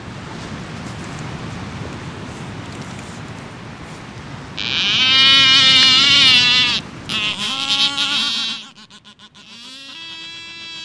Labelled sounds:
Black-browed Albatross (Thalassarche melanophris)
- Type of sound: call
- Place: The Rookery, Saunder Island, Falkland Islands, United Kingdom
- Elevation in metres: 360
- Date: 2015-12-21 15:00